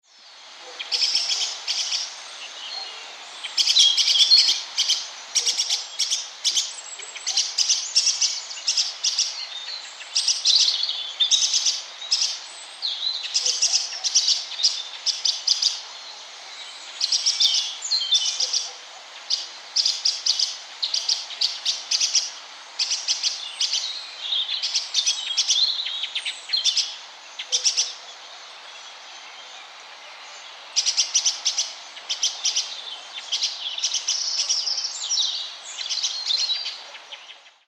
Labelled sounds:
Song Thrush (Turdus philomelos)
- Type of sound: alarm call
- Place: Sisalde, Ames, A Coruña, Galicia, Spain
- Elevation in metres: 30
- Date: 2022-02-27 19:30